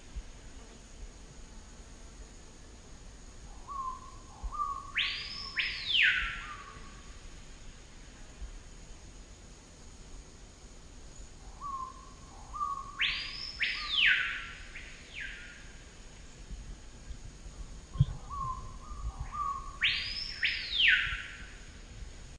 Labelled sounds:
Screaming Piha (Lipaugus vociferans)
- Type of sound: song